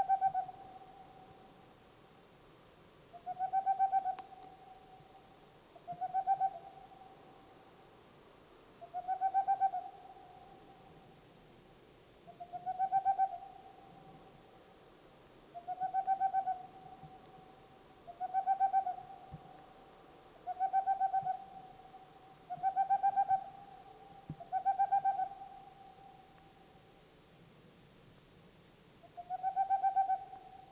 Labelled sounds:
Boreal Owl (Aegolius funereus)
- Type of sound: song